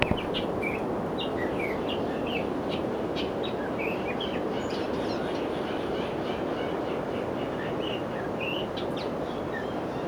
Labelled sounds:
Seychelles Warbler (Acrocephalus sechellensis)
- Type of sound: song, subsong
- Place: Cousin Island Special Reserve, Seychelles
- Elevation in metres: 20
- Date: 2022-01-26 09:00